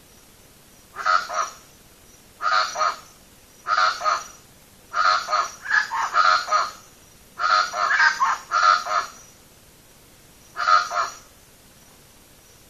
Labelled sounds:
Chestnut-headed Chachalaca (Ortalis ruficeps)
- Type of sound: call
- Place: Alter do Chão, Santarém, Pará, Brazil
- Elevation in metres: 20
- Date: 2016-04-19 02:45
- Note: Judging from origin of the call, the bird was about 4m-5m up a tree. At night, so no visual. I heard 2 distant individuals answering from (I'm guessing here) a kilometer or two away. Area is outskirts of small town, about 100m from the Tapajós river, with many mature trees and thick undergrowth. I hear this call nearly every night, emanating from a tree next to the house. Often the call is returned by 2 or more individuals vocalising the exact same phrase, which to my ears sounds like 'MA-ra-quo, MA-ra-quo'. It lasts for about 20 minutes, but often returns for another session before dawn. I've never seen it. I don't know much about birds, but want to learn all I can about the bird life here in the Amazon, so I would be grateful for help identifying this one. I have a longer recording available if anyone is interested